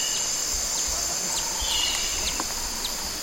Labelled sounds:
Moluccan Hanging Parrot (Loriculus amabilis)
- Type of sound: call, flight call
- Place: Buli Road, East Halmahera, North Maluku, Indonesia
- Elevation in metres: 550
- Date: 2014-09-20 10:00